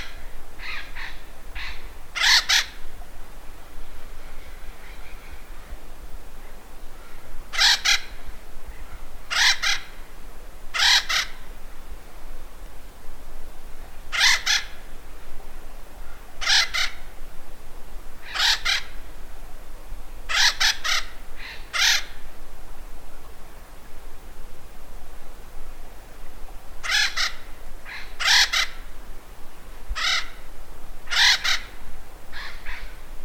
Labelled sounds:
Acorn Woodpecker (Melanerpes formicivorus)
- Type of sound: call